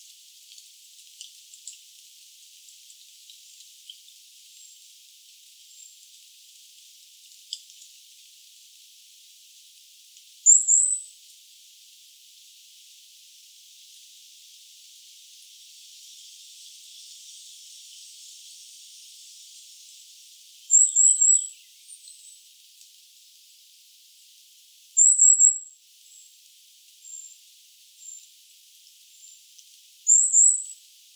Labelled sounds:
Goldcrest (Regulus regulus)
- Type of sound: call